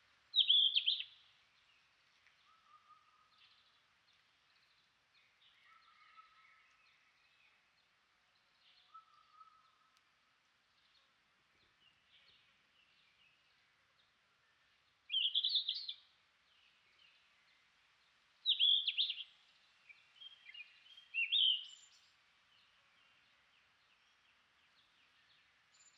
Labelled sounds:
Yellow-rumped Flycatcher (Ficedula zanthopygia)
- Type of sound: song